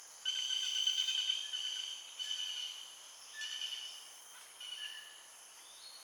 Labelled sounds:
Common Flameback (Dinopium javanense)
- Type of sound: flight call
- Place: Hindhede Quarry, Bukit Timah Nature Reserve, Singapore
- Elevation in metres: 50
- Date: 2022-07-29 07:25